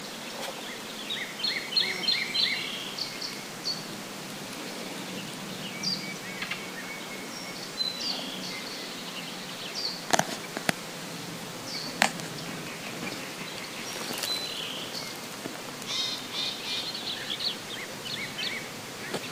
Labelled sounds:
Northern Cardinal (Cardinalis cardinalis)
- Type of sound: song
- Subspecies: superbus
- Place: Gibraltar Rock, Bill Williams River NWR, Mohave, Arizona, United States
- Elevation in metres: 150
- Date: 2015-06-02 8:00